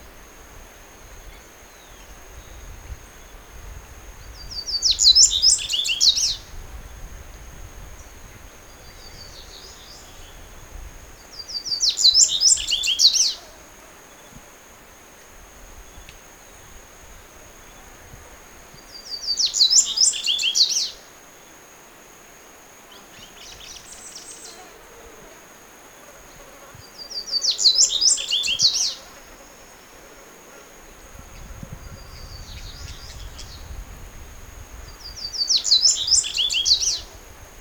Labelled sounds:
Yellow-bellied Seedeater (Sporophila nigricollis)
- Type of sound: song